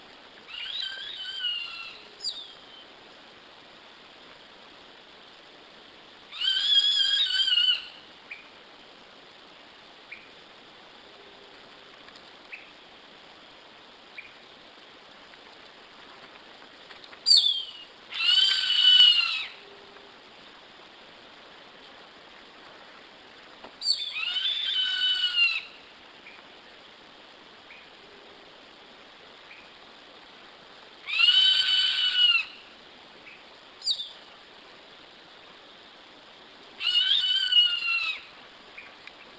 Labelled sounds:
Zone-tailed Hawk (Buteo albonotatus)
- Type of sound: alarm call
- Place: Libertador General San Martín Department, Chaco, Chaco Province, Argentina
- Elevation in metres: 80
- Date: 2013-01-07 10:45